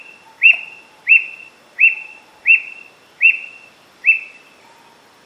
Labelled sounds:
Squirrel Cuckoo (Piaya cayana)
- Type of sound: song
- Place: Setor Samambaia, mata seca, perto da UFG-Agronomia, Goiânia-Goiás, Brazil
- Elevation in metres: 750
- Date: 2019-09-20 15:49
- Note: Floresta decidual seca, cerradão. Ave no extrato médio e alto. Dry deciduous forest, cerradão. Bird in medium and high extract